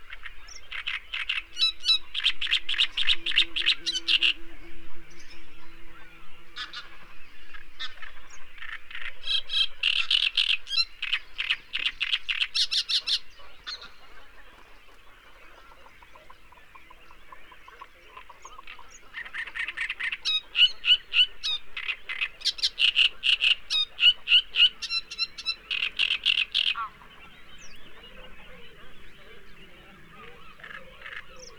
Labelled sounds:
Great Reed Warbler (Acrocephalus arundinaceus)
- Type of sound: song